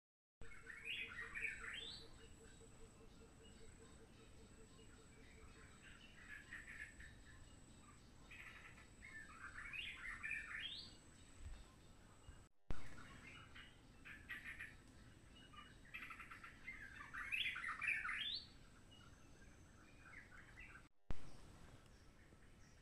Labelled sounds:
Little Greenbul (Eurillas virens)
- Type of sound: song
- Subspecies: erythroptera
- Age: adult
- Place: Robertsport, Commnwealth, Grand Cape Mount, Liberia
- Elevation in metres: 50
- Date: 2022-01-23 08:30